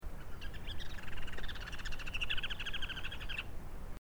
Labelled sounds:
Ruddy Turnstone (Arenaria interpres)
- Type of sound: flight call
- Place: Pier (near Virkie), Shetland Islands, Scotland, United Kingdom
- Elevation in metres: 0
- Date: 2020-11-25 08:30
- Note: Calls from small flock in flight